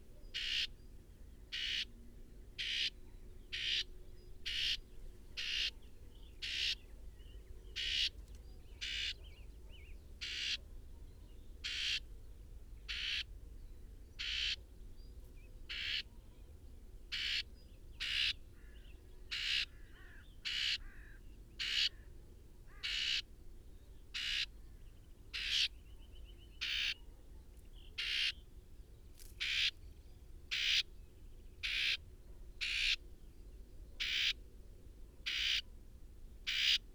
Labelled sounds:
Common Whitethroat (Curruca communis)
- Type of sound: call